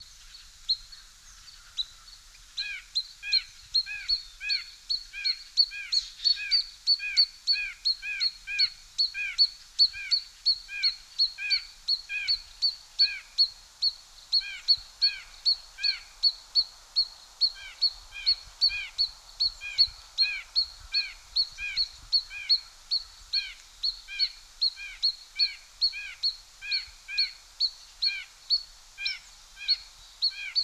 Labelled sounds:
Pygmy Nuthatch (Sitta pygmaea)
- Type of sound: call
- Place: Mount Laguna, CA, United States
- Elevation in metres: 1400
- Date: 2007-02-21 09:00
- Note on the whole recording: ID certainty 100%. (Archiv. tape 501 side A track 95 seq. A)